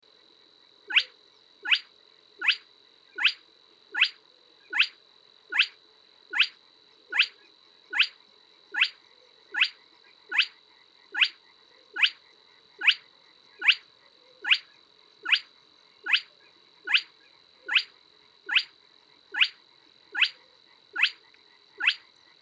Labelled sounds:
Spotted Crake (Porzana porzana)
- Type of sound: song
- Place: Zajky, Poland
- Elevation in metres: 110
- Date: 2012-05-02 22:38
- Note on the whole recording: a bird calling from a wet meadow